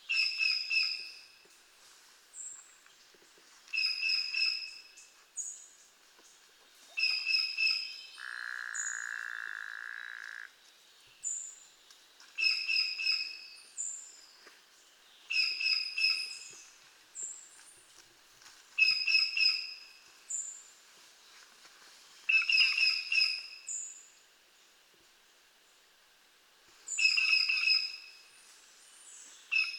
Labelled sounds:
Green Jay (Cyanocorax luxuosus)
- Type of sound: song